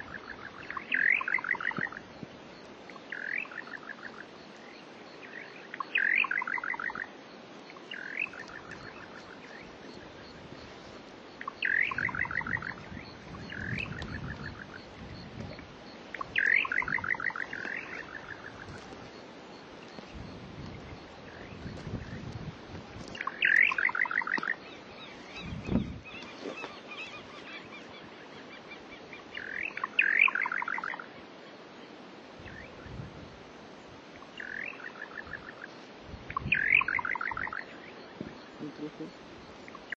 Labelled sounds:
Little Nightjar (Setopagis parvula)
- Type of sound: song